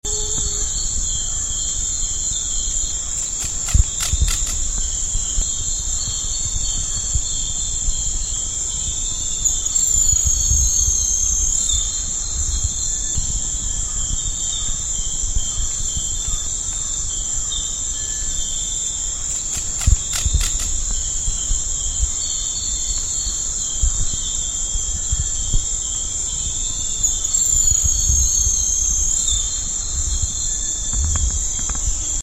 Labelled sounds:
Golden-crowned Spadebill (Platyrinchus coronatus)
- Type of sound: flight call, song
- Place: Careiro, Amazonas, Brazil
- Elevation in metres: 20
- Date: 2010-06-06 10:00